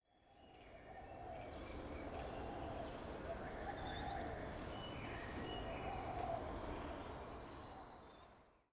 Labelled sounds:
Hawfinch (Coccothraustes coccothraustes)
- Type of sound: call, flight call
- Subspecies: coccothraustes
- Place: Tianlin Community, Shanghai, China
- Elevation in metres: 10
- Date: 2023-05-24 05:48